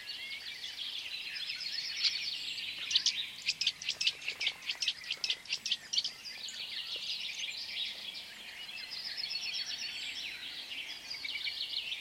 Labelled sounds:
Red-backed Shrike (Lanius collurio)